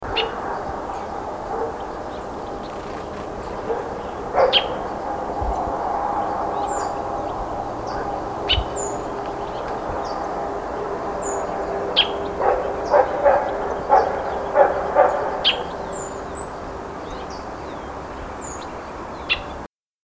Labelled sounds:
Elegant Euphonia (Chlorophonia elegantissima)
- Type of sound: call
- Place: Mexico, Distrito Federal, LA Cima
- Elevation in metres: 3000
- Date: 2012-02-17